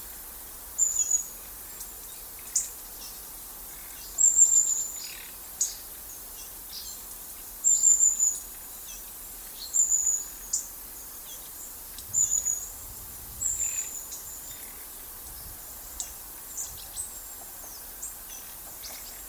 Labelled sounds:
Long-tailed Tit (Aegithalos caudatus)
- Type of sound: call